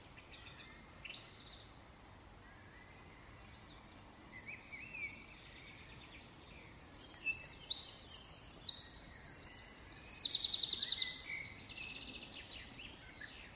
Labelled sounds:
Eurasian Wren (Troglodytes troglodytes)
- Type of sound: song